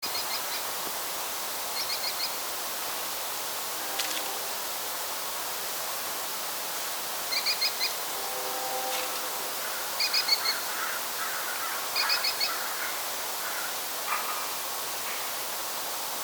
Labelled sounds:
American Kestrel (Falco sparverius)
- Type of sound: call, drumming
- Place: Smith Bybee Wetlands, North Portland, Multnomah County, Oregon, United States
- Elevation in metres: 0
- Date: 2019-12-05 12:45